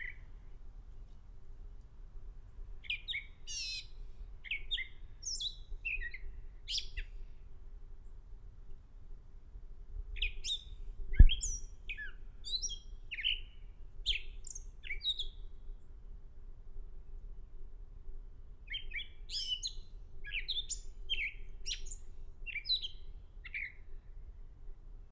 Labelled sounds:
Grey Catbird (Dumetella carolinensis)
- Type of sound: song